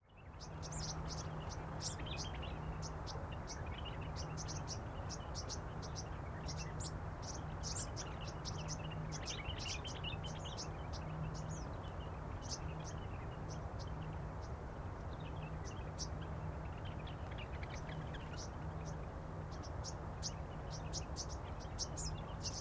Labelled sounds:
Purple Sunbird (Cinnyris asiaticus)
- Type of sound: call
- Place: Lulu Island, Abu Dhabi, United Arab Emirates
- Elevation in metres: 0
- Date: 2020-12-23 08:30